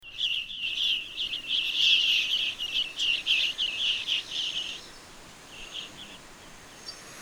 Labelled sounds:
Scarlet-shouldered Parrotlet (Touit huetii)
- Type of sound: call
- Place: Mitu, Vaupes, Colombia
- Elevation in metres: 190
- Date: 2011-06-11 08:30
- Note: natural vocalization; calls from a flyover flock of 35+ birds